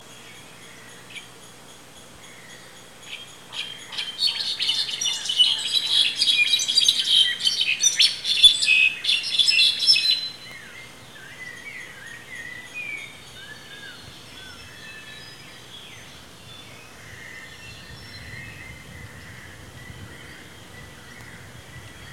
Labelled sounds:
Brown-backed Solitaire (Myadestes occidentalis)
- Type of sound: song
- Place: Gomez Farias area, Tamaulipas, Mexico
- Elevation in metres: 100
- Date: 2000-06-05 10:00
- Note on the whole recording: ID certainty 100%. (Archiv. tape 104 side A track 30 seq. A)